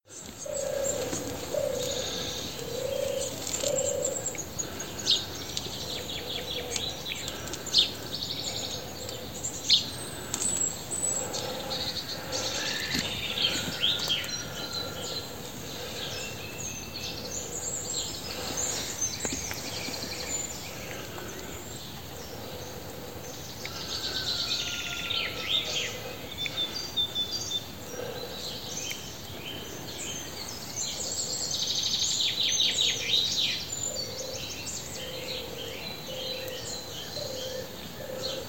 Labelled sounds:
European Turtle Dove (Streptopelia turtur)
- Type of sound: song
- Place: Cuenca Alta del Manzanares (near Soto del Real), Madrid, Comunidad de Madrid, Spain
- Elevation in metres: 1000
- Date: 2020-05-13 8:32